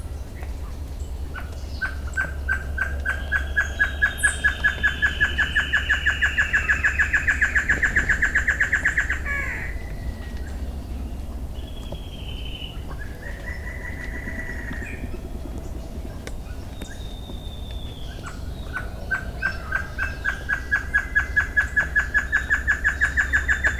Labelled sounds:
Great Antshrike (Taraba major)
- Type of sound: song